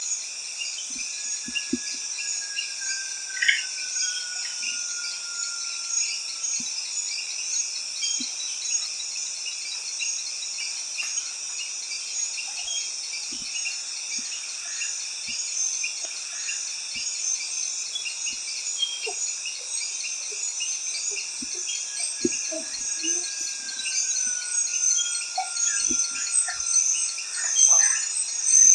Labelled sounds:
White-winged Potoo (Nyctibius leucopterus)
- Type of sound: song
- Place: Roura, Crique Saint-Georges, French Guiana
- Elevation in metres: 10
- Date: 2019-02-02 19:00